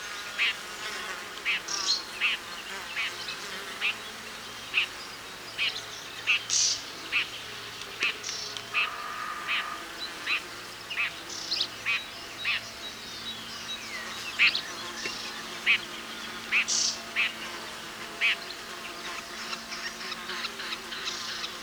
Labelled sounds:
Red-backed Shrike (Lanius collurio)
- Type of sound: call
- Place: Arrondissement de Bastia (near Rogliano), Haute-Corse, Corsica, France
- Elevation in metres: 10
- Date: 2023-05-05 09:00